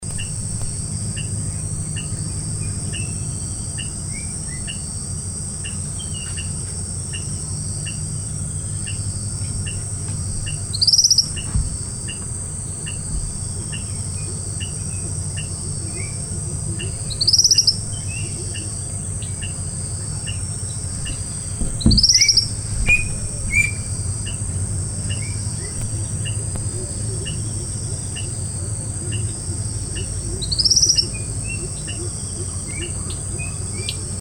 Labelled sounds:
Tropical Kingbird (Tyrannus melancholicus)
- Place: Arauca, Laguna Rodriguera, Colombia
- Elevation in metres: 100
- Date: 2012-06-05 08:38